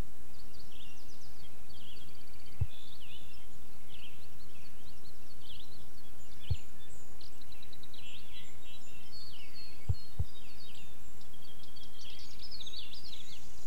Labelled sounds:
Lincoln's Sparrow (Melospiza lincolnii)
- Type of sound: song